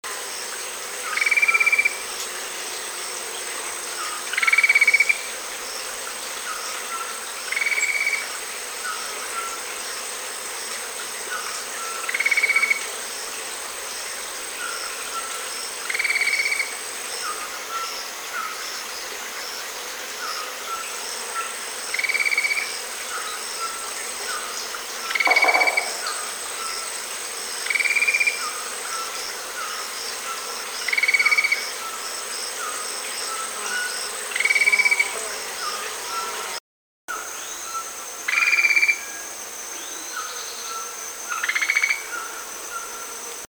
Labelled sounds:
Zimmer's Tody-Tyrant (Hemitriccus minimus)
- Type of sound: song
- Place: Cristalino Jungle Lodge, MT, Brazil
- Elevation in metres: 260
- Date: 2003-04-05 09:02